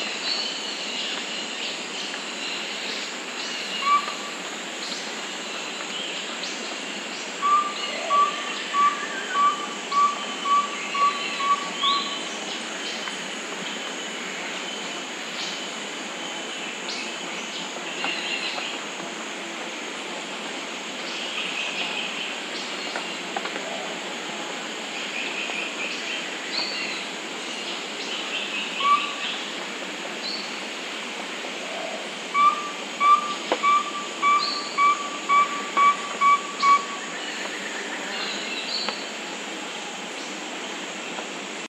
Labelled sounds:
Rusty-belted Tapaculo (Liosceles thoracicus)
- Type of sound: song